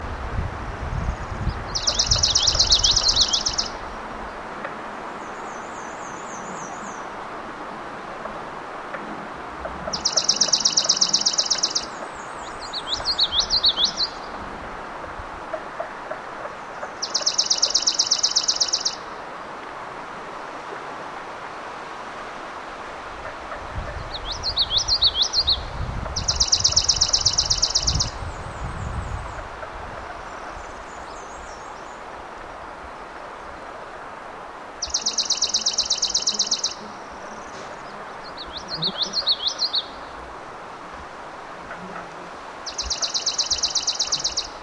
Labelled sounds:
Swamp Sparrow (Melospiza georgiana)
- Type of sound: song
- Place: Katahdin Woods & Waters National Monument, Sandbank Camp area, Penobscot County, Maine, United States
- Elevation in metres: 220
- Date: 2017-06-14 10:50